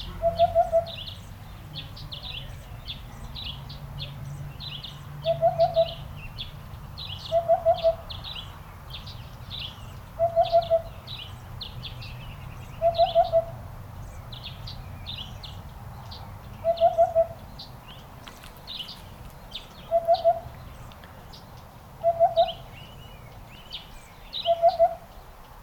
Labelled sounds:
African Hoopoe (Upupa africana)
- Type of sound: call